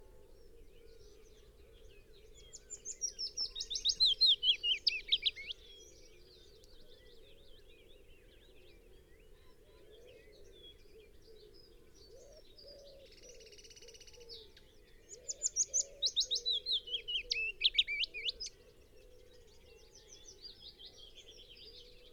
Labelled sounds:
Willow Warbler (Phylloscopus trochilus)
- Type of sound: song
- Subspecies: trochilus
- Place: Ryedale District, (near West Lutton), North Yorkshire, England, United Kingdom
- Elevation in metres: 90
- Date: 2019-04-20 06:04